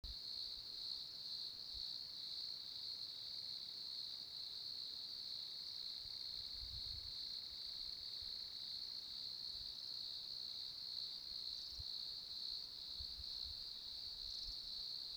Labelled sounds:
European Nightjar (Caprimulgus europaeus)
- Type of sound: call
- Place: Petriano, Provincia di Pesaro e Urbino, Marche, Italy
- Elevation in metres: 190
- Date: 2017-05-19 21:00
- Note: in the country. I'ts hard my friends, but I think that someone of you can help me. It's necessary good amplification because 1) there are many crickets in the background 2) the song was recorded with my cellular phone. The call start at second 2 and arrive at second 9. Can be a Caprimulgus europaeus ?